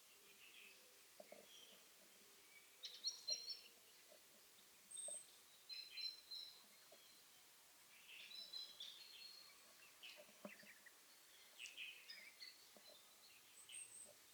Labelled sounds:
Goldcrest (Regulus regulus)
- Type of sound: call